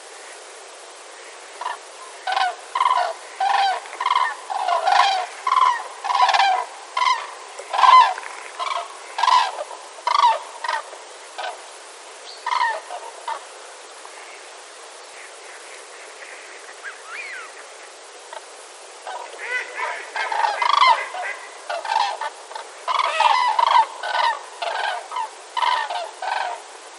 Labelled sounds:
Common Crane (Grus grus)
- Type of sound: flight call
- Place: Mazerolles, Pyrénées-Atlantiques, Aquitaine, France
- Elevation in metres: 160
- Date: 2013-11-14 12:00